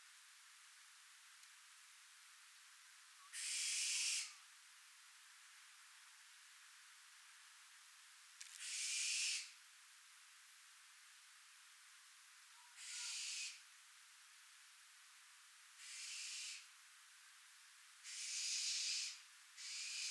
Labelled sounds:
Western Barn Owl (Tyto alba)